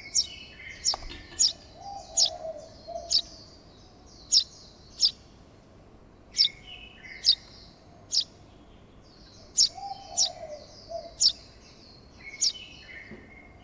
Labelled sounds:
Eurasian Tree Sparrow (Passer montanus)
- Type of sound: call